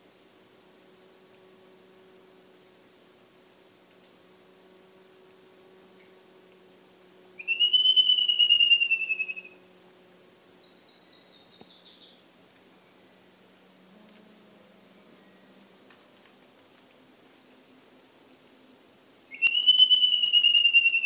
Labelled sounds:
Slaty-crowned Antpitta (Grallaricula nana)